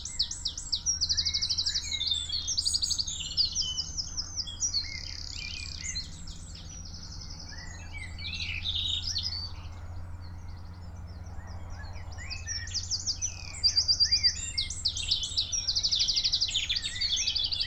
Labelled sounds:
Eurasian Wren (Troglodytes troglodytes)
- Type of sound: song